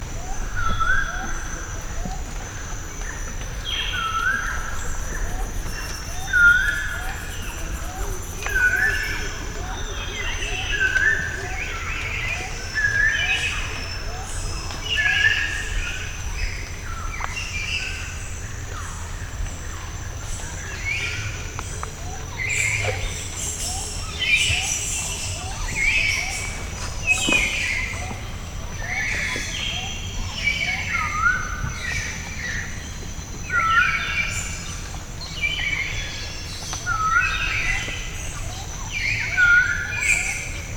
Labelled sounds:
Pacific Koel (Eudynamys orientalis)
- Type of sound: song
- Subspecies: cyanocephalus
- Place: Agats, Papua, Indonesia
- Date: 2010-10-30 06:07